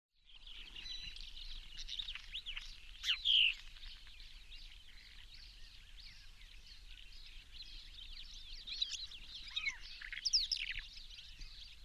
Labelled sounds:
Isabelline Wheatear (Oenanthe isabellina)
- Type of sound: song
- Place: Taukum desert, Kazakhstan
- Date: 2023-05-25 04:30